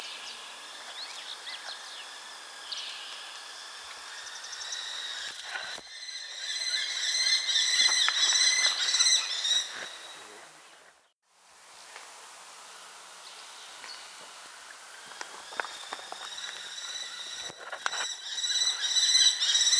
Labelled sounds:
Common Kestrel (Falco tinnunculus)
- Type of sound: call
- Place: Wadi Salvadora, Israel
- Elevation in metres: -140
- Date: 2016-04-10 08:00